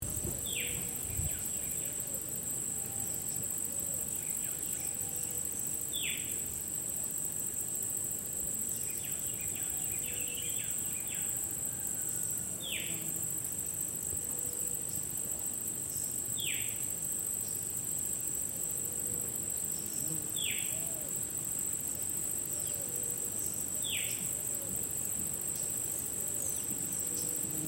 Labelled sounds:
Buff-breasted Wren (Cantorchilus leucotis)
- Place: Tambora, Vichada, Colombia
- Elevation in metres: 80
- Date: 2023-08-29 06:00